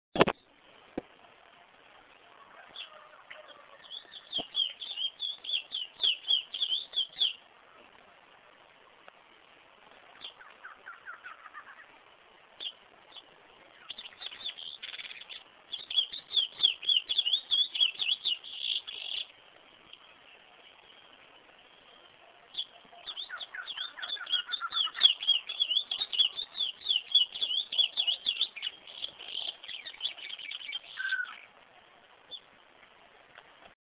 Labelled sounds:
Chestnut-bellied Seed Finch (Sporophila angolensis)
- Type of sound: Song
- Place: Goiatins, Cartucho, Tocantins, Brazil
- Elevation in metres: 190
- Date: 2007-11-30